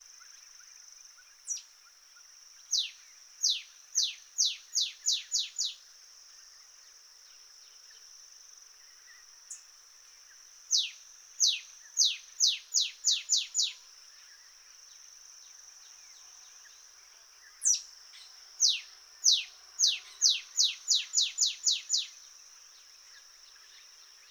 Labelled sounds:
Olive Sparrow (Arremonops rufivirgatus)
- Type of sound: song
- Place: Benito Juarez Park (near San Pedro Huamelula), San Pedro Huamelula, Oaxaca, Mexico
- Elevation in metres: 80
- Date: 2013-07-31 14:56